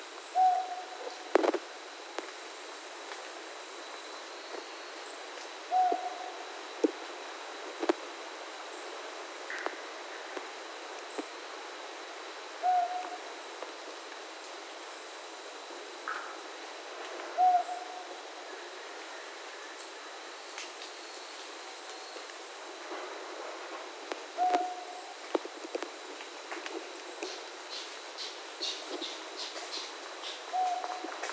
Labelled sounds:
Pemba Scops Owl (Otus pembaensis)
- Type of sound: song
- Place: Pemba North, Ngezi Forest edge, Tanzania
- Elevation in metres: 35
- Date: 2021-01-17 05:36